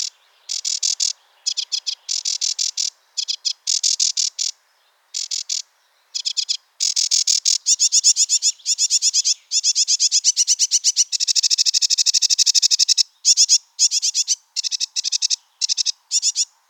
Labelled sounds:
Sedge Warbler (Acrocephalus schoenobaenus)
- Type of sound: song